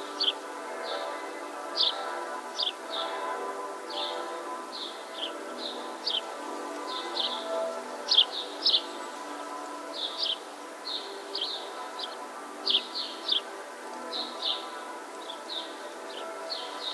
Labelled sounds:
House Sparrow (Passer domesticus)